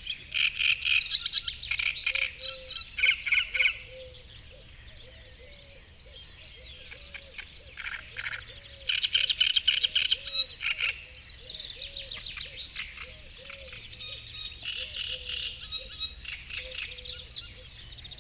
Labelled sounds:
Marsh Frog (Pelophylax ridibundus)
- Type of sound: advertisement call